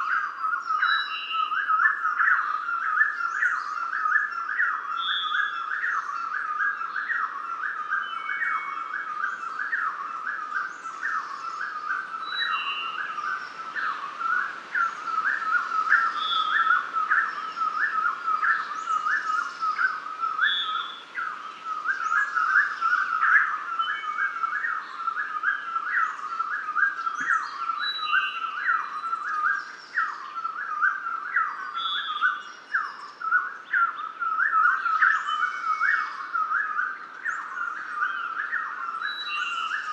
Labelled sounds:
Spotted Wood Quail (Odontophorus guttatus)
- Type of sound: song